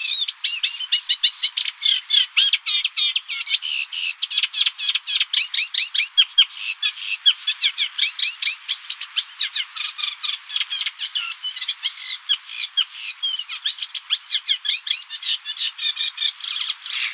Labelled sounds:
Eurasian Reed Warbler (Acrocephalus scirpaceus)
- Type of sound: song